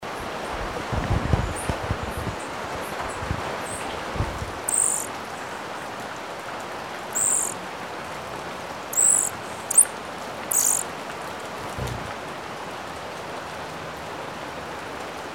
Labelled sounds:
Velvet-purple Coronet (Boissonneaua jardini)
- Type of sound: call
- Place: Mindo Loma, Pichincha, Ecuador
- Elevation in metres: 1600
- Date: 2010-02-12 13:20
- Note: Natural vocalizations from a perched bird on wire holding feeder. Rain